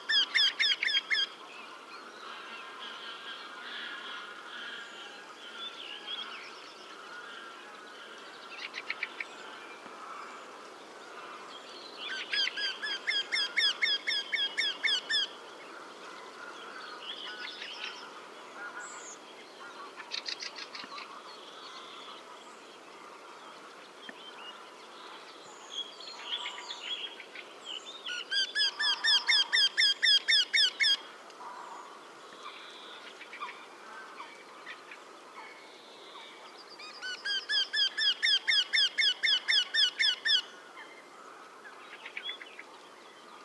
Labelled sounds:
Eurasian Wryneck (Jynx torquilla)
- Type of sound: song